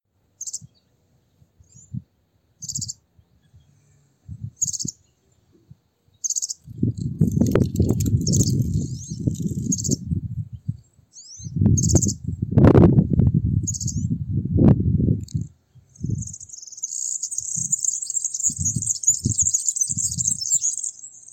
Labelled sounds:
European Serin (Serinus serinus)
- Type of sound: alarm call, song
- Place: Cuenca Alta del Manzanares (near Soto del Real), Madrid, Comunidad de Madrid, Spain
- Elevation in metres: 950
- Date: 2020-02-26 10:19